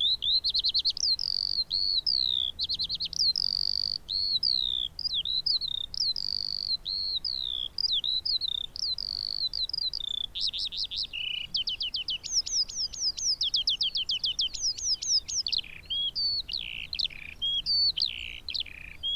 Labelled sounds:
Eurasian Skylark (Alauda arvensis)
- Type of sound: song